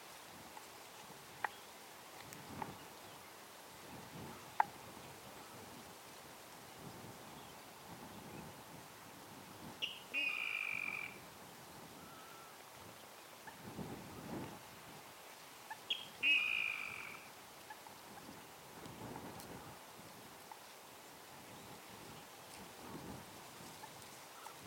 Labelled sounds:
Water Rail (Rallus aquaticus)
- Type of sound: song